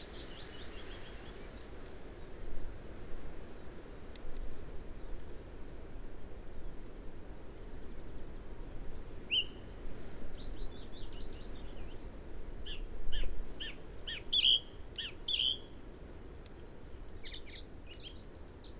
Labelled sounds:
Song Thrush (Turdus philomelos)
- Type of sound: song